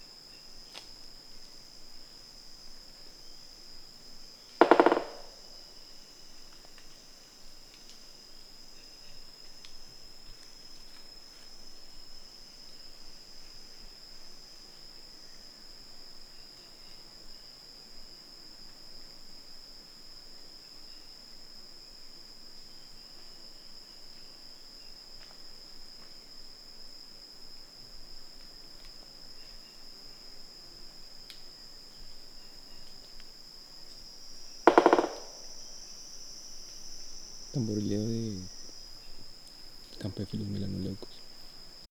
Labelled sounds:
Crimson-crested Woodpecker (Campephilus melanoleucos)
- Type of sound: drumming